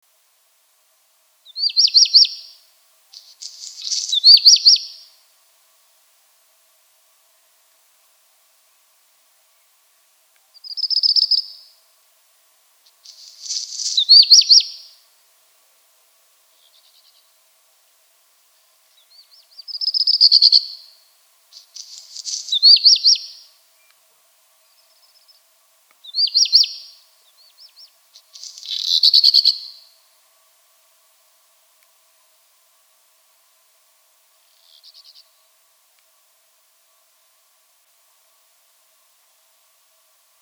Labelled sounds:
Black Redstart (Phoenicurus ochruros)
- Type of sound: song
- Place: Kleinfeld, Hagenheim (near Hofstetten), Oberbayern, Bayern, Germany
- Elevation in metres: 700
- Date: 2013-04-29 05:00
- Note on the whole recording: Early in the morning, singing its very typical song with first and second part, a second Redstart is answering in the background